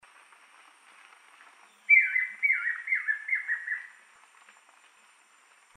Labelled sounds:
Buff-throated Woodcreeper (Xiphorhynchus guttatus)
- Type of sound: song
- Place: ARCC, Madre de Dios, Peru
- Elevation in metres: 240
- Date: 2013-02-22 10:43